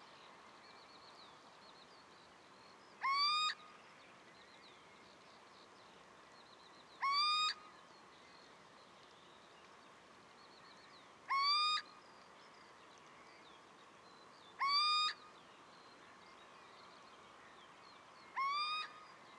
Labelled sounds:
Little Owl (Athene noctua)